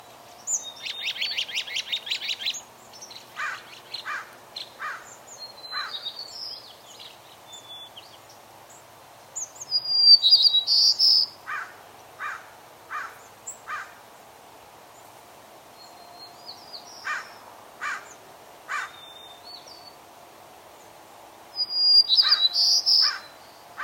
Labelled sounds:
White-crowned Sparrow (Zonotrichia leucophrys)
- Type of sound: song
- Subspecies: gambelii
- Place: Bee Biology Garden, UC Davis, Yolo County, California, United States
- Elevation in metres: 20
- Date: 2019-10-11 10:00
- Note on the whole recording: chortling and song